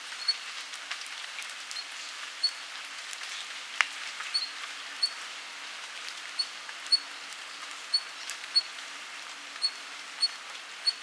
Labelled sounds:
Little Pied Flycatcher (Ficedula westermanni)
- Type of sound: call